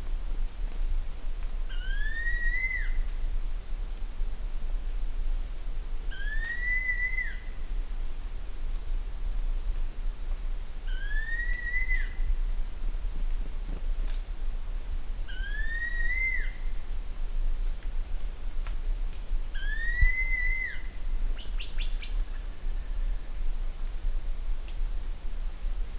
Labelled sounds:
Rufous-tailed Flatbill (Ramphotrigon ruficauda)